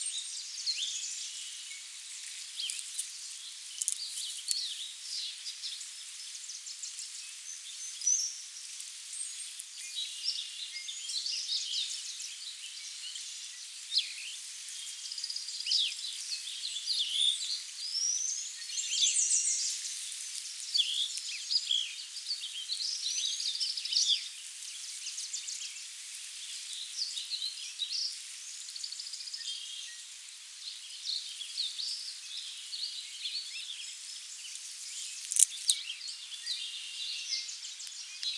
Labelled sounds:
Cassin's Vireo (Vireo cassinii)
- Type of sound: song